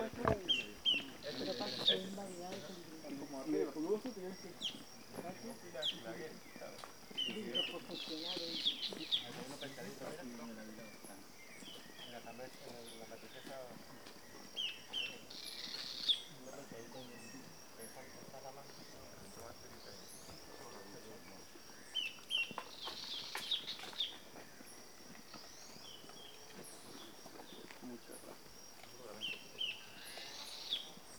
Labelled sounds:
Klages's Antbird (Drymophila klagesi)
- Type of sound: song
- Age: adult
- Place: Camino de los Españoles, (near Curimagua), Petit, Falcón, Venezuela
- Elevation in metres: 950
- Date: 2023-10-01 08:30